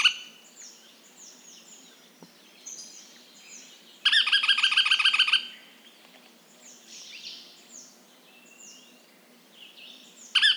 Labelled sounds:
White-eyed Foliage-gleaner (Automolus leucophthalmus)
- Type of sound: song